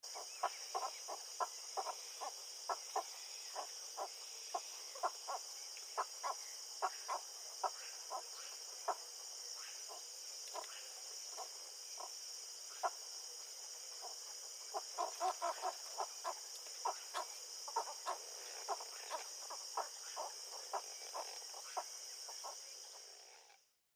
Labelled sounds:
Western Cattle Egret (Bubulcus ibis)
- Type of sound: call
- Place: Reserva Ecológica de Guapi Açu (REGUA), RJ, Brazil
- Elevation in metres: 30
- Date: 2015-08-26 17:00